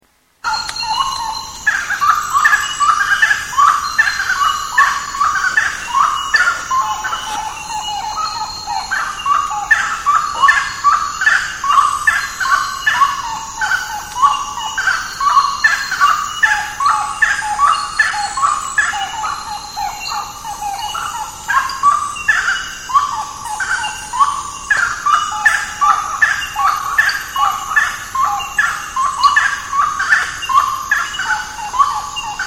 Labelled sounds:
Grey-cowled Wood Rail (Aramides cajaneus)
- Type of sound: song
- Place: Sachavacayoc Lodge, Tambopata, Peru
- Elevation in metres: 270
- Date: 2003-10-05 4:50